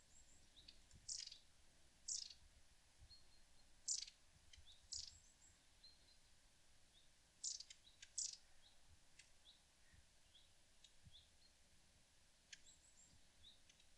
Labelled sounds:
Long-tailed Tit (Aegithalos caudatus)
- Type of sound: call
- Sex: female, male
- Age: adult
- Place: Løgstrup, Viborg Municipality, Central Denmark Region, Denmark
- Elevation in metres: 0
- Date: 2021-03-21 15:42